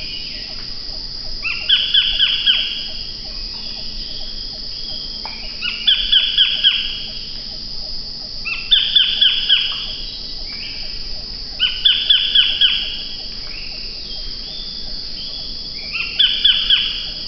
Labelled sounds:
Collared Kingfisher (Todiramphus chloris)
- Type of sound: call